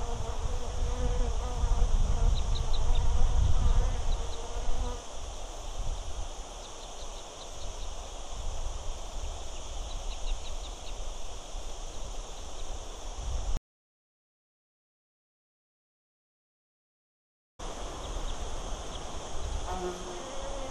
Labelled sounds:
Red Crossbill (Loxia curvirostra)